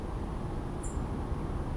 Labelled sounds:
Song Thrush (Turdus philomelos)
- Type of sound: Nocturnal flight call, flight call
- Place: Châlons-en-Champagne, Marne, Grand Est, France
- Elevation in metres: 90
- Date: 2018-09-28 06:00